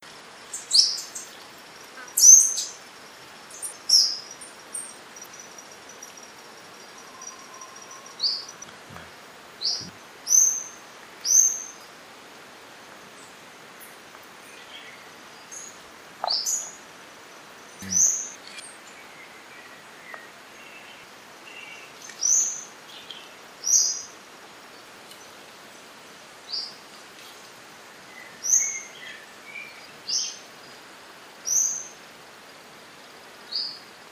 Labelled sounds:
Yellow-olive Flatbill (Tolmomyias sulphurescens)
- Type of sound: call
- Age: adult
- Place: Reserva Biológica de Pedra Talhada, Quebrangulo, Alagoas, Brazil
- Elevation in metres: 600
- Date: 2022-01-10 10:32